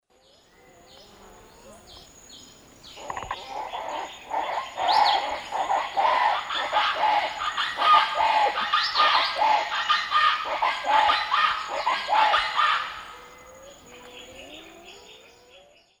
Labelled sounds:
Rufous-headed Chachalaca (Ortalis erythroptera)
- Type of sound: call
- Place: Los Ríos: 'Río Palenque Science Center', Ecuador
- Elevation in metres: 300
- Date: 1998-10-16